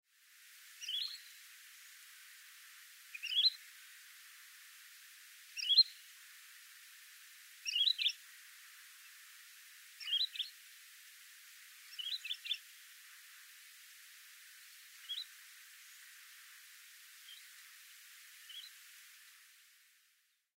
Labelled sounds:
Woodlark (Lullula arborea)
- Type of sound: call in flight
- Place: Waalsdorpervlakte, Meijendel, Wassenaar, ZH, Netherlands
- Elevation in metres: 2
- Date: 2013-10-16 10:35
- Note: Flying overhead to the north